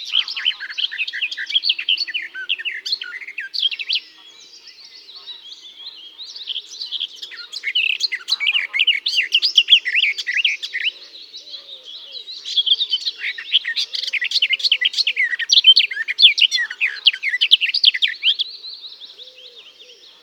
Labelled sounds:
Garden Warbler (Sylvia borin)
- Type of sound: Song